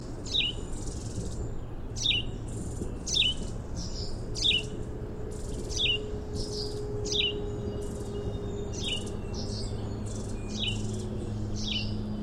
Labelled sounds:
Hutton's Vireo (Vireo huttoni)
- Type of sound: song
- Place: Mex DF entrance Desierto de los Leones, Mexico
- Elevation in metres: 2900
- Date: 2016-06-18 09:00